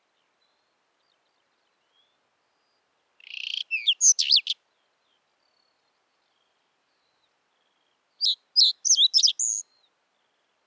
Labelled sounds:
Whinchat (Saxicola rubetra)
- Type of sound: song